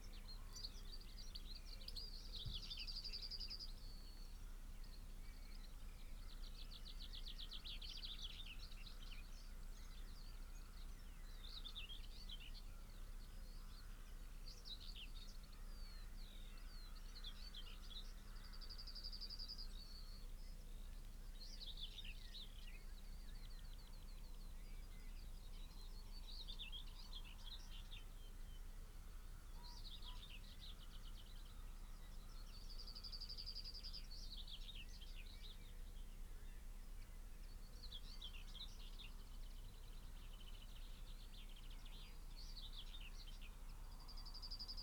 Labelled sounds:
Common Whitethroat (Curruca communis)
- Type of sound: song